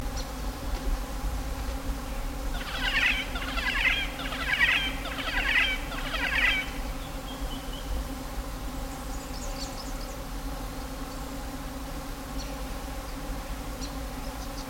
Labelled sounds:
Black-faced Cuckooshrike (Coracina novaehollandiae)
- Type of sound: call
- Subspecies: melanops
- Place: NSW, Black Yamma State Forest, Australia
- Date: 1999-12-31